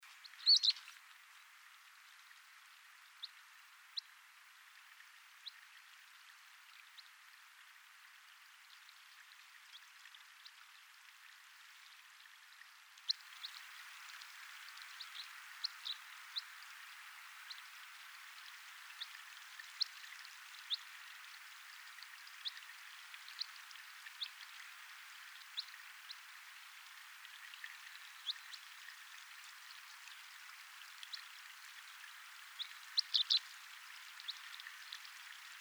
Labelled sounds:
American Dusky Flycatcher (Empidonax oberholseri)
- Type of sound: call
- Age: adult
- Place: Lamoille Canyon, Ruby Mountains, Nevada, United States
- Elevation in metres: 2600
- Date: 2018-06-11 06:59
- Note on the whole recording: two birds vocalizing